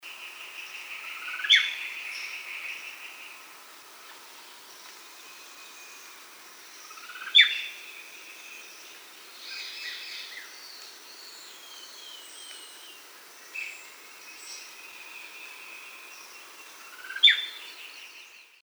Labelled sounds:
Greyish Mourner (Rhytipterna simplex)
- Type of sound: song
- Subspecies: simplex
- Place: Boa Nova, BA - wet forest, Brazil
- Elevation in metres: 825
- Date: 1999-05-12 06:38